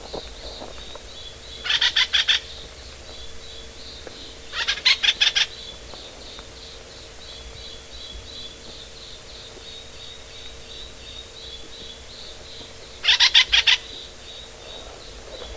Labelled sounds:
Acorn Woodpecker (Melanerpes formicivorus)
- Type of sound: call
- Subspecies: striatipectus
- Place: Bajo Gloria, Genesis II Natural Area, Costa Rica
- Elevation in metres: 2300
- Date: 1992-03-25